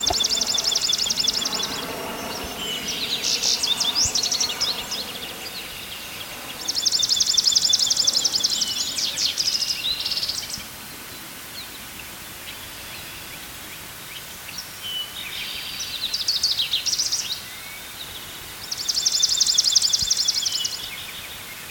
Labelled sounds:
Swamp Sparrow (Melospiza georgiana)
- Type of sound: song
- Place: Great SWamp NWR, Morris County, New Jersey, United States
- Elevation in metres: 70
- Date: 2020-05-01 10:30
- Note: Wildflower Fields